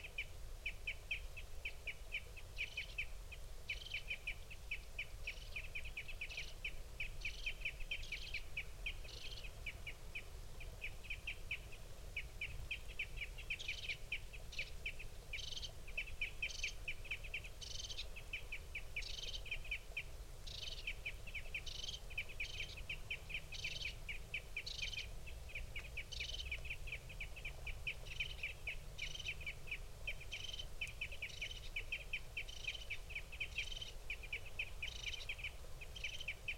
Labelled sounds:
Red Crossbill (Loxia curvirostra)